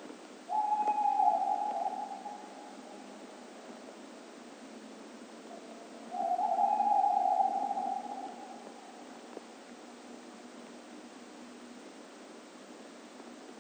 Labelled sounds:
Tawny Owl (Strix aluco)
- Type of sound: call